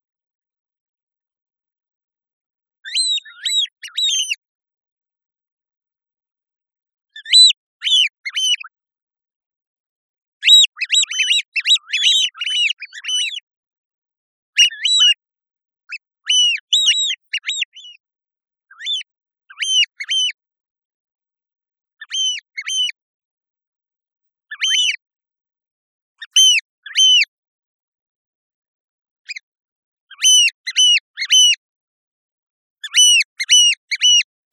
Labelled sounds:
African Oystercatcher (Haematopus moquini)
- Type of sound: flight call